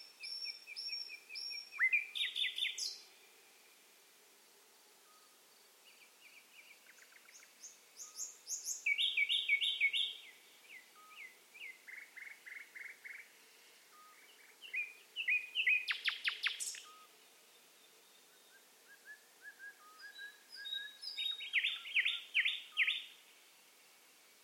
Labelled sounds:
Common Nightingale (Luscinia megarhynchos)
- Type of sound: song